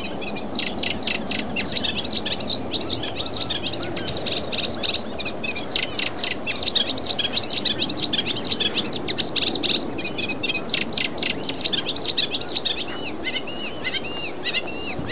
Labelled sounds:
Eurasian Reed Warbler (Acrocephalus scirpaceus)
- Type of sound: song